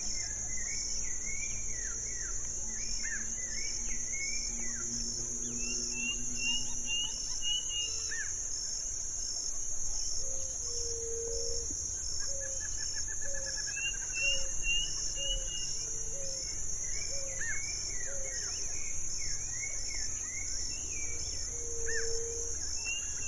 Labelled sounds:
Striped Cuckoo (Tapera naevia)
- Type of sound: song